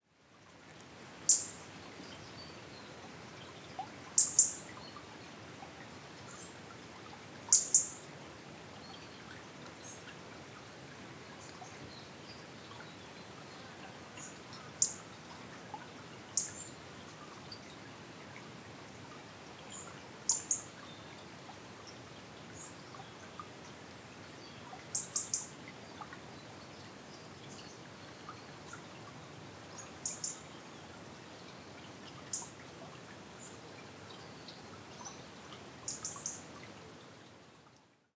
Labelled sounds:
European Robin (Erithacus rubecula)
- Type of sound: call
- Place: Entroncamento da Ribeira da Assêca e Pego do Inferno, Tavira, Faro, Portugal
- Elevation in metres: 10
- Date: 2021-10-13 11:01